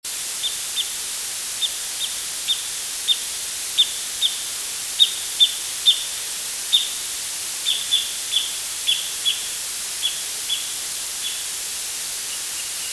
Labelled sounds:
Parrot Crossbill (Loxia pytyopsittacus)
- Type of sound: flight call
- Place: Bofallet, Färnebofjärden, Sweden
- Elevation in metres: 80
- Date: 2024-02-24 11:07